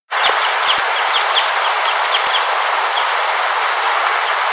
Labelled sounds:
Red Crossbill (Loxia curvirostra)
- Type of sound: call
- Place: Turkey Canyon, Forest Rd. 487, Sitgreaves National Forest, Navajo County, Arizona, United States
- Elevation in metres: 2200
- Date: 2015-09-04 12:00